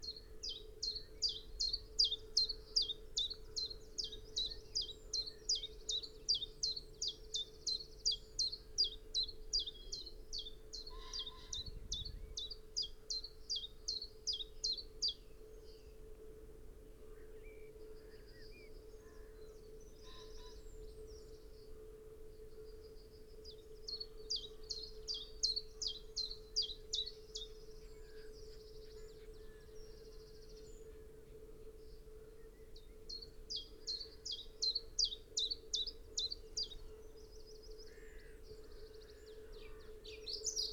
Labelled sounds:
Common Chiffchaff (Phylloscopus collybita)
- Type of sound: song
- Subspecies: collybita
- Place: Ryedale District, (near West Lutton), North Yorkshire, England, United Kingdom
- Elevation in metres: 100
- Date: 2019-04-07 06:20